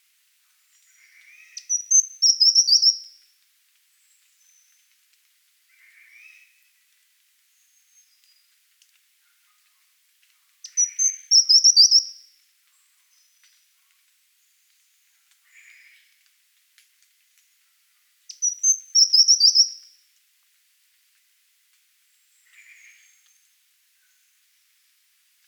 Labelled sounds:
Taiwan Cupwing (Pnoepyga formosana)
- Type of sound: song